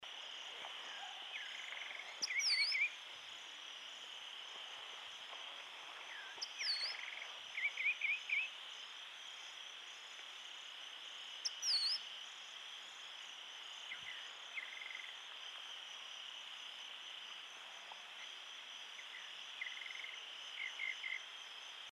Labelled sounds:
Tropical Mockingbird (Mimus gilvus)
- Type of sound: song
- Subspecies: melanopterus
- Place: Finca La Pradera, Parroquia Remolinos, Municipio Puerto Lopez, Meta, Colombia
- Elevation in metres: 400
- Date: 2000-04-16 23:42
- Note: Whit moon. Also Caprimulgus maculicaudus